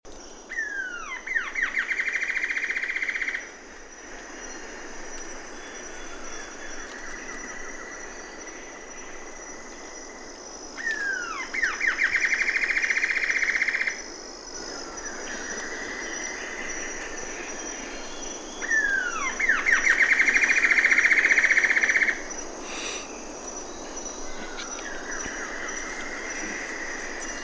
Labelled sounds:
Common Paradise Kingfisher (Tanysiptera galatea)
- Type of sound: song
- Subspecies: galatea
- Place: Selat Sagawin, Batanta, Raja Ampat, West Papua, Indonesia
- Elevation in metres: 340
- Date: 2013-07-31 06:42